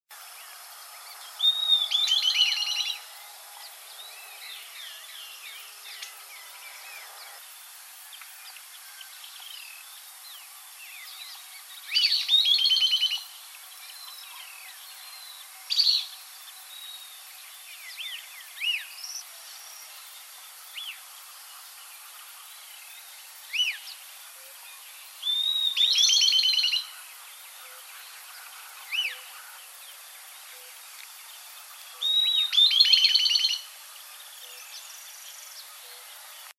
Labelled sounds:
Southern Beardless Tyrannulet (Camptostoma obsoletum)
- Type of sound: call, song
- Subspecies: olivaceum
- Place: Morro de Calzada, San Martin, Peru
- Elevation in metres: 900
- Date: 2001-08-06 07:00